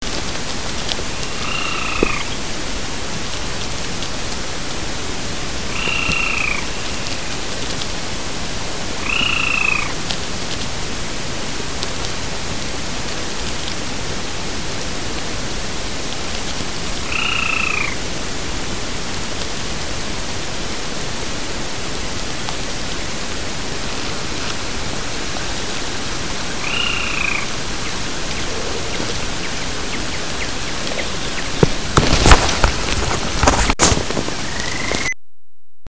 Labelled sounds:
Pale-bellied Tapaculo (Scytalopus griseicollis)
- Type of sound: song
- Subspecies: gilesi
- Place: Filo Pamplona, Serrania de los Yariguies, Galan, Santander, 06º38’N, Colombia
- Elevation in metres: 3200
- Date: 2005-07-13 06:30
- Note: Holotype of S. g. gilesi prior to capture. Donegan, T.M. & Avendaño-C., J.E. 2008. Notes on Tapaculos (Passeriformes: Rhinocryptidae) of the Eastern Andes of Colombia and Venezuelan Andes, with a new subspecies of Scytalopus griseicollis from Colombia. Ornitología Colombiana 6: 24-65